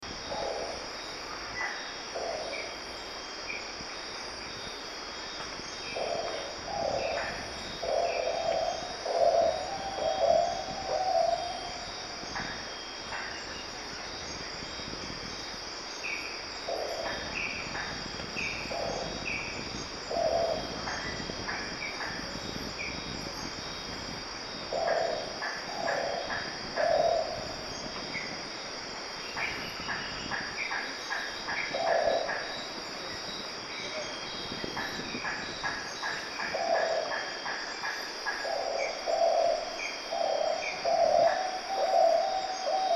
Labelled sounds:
West Solomons Owl (Athene jacquinoti)
- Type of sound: song
- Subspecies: jacquinoti
- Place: Isabel Island - 500m sw of Tiratonga village, Solomon Islands
- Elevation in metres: 550
- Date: 2015-09-22 20:24